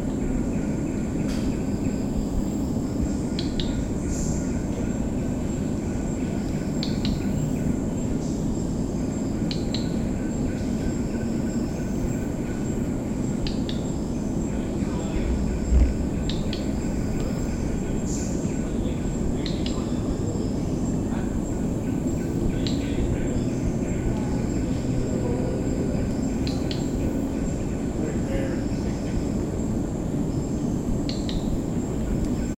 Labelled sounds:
Siberian Blue Robin (Larvivora cyane)
- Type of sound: call